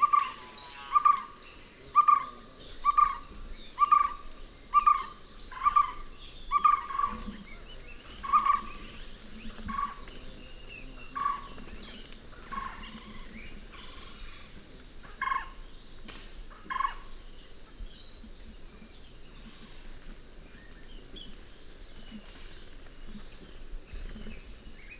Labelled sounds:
White-cheeked Barbet (Psilopogon viridis)
- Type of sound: call